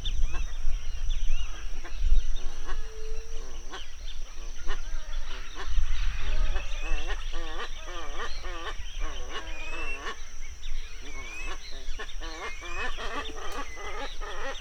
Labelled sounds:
Orinoco Goose (Neochen jubata)
- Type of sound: alarm call